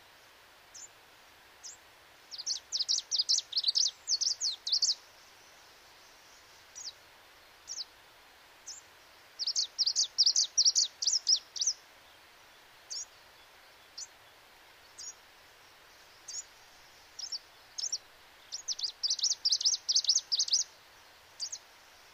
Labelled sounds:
Greenish Warbler (Phylloscopus trochiloides)
- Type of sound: song and call